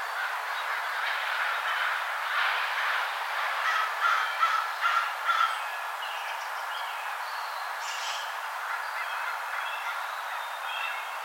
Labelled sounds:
American Crow (Corvus brachyrhynchos)
- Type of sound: call